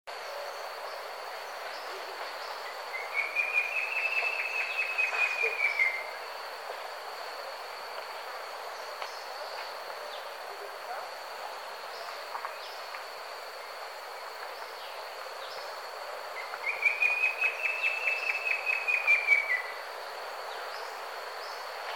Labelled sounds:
Cocoa Woodcreeper (Xiphorhynchus susurrans)
- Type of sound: song
- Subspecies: susurrans
- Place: near Brasso Seco, Northern Range, Trinidad & Tobago
- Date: 2007-04-08